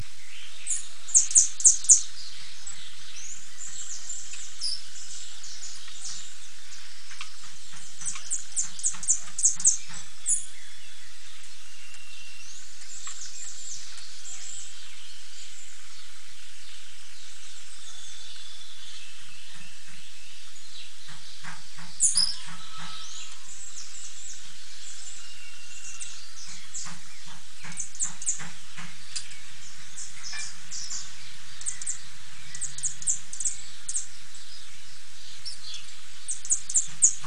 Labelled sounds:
Glittering-throated Emerald (Chionomesa fimbriata)
- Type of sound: song
- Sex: male
- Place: Sitio Tomio, Salete, Santa Catarina State, Brazil
- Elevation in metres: 460
- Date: 2010-11-20 06:32